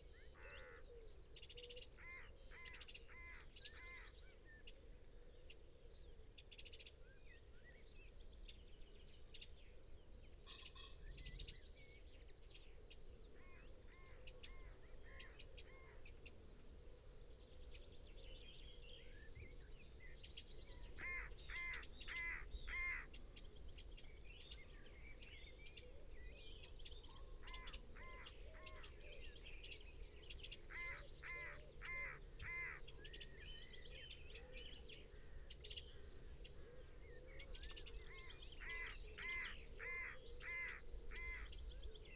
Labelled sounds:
Eurasian Wren (Troglodytes troglodytes)